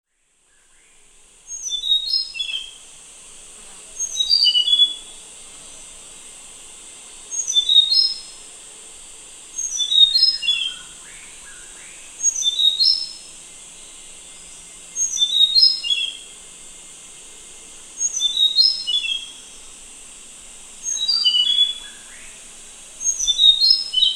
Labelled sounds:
Hainan Blue Flycatcher (Cyornis hainanus)
- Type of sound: song
- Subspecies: hainanus
- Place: Ba Be, Vietnam
- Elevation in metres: 150